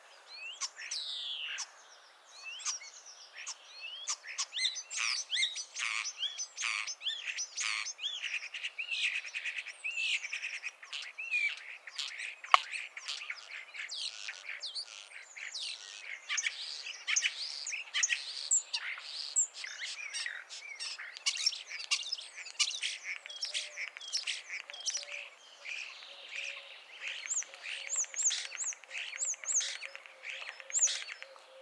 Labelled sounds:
Common Starling (Sturnus vulgaris)
- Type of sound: song
- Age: adult
- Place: Kudowa-Zdrój, Powiat kłodzki, Dolnośląskie, Poland
- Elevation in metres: 380
- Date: 2020-03-24 7:50